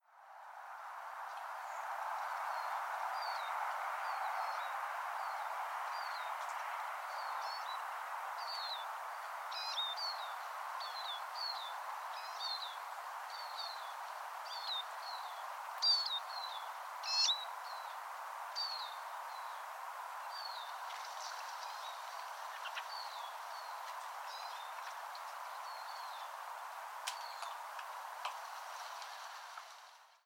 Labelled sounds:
Eurasian Siskin (Spinus spinus)
- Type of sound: flight call
- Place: Hällögern; Västerbotten, Sweden
- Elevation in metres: 0
- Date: 2019-10-03 07:00